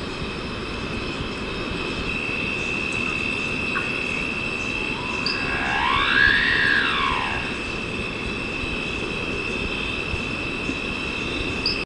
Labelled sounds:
Wattled Guan (Aburria aburri)
- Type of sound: song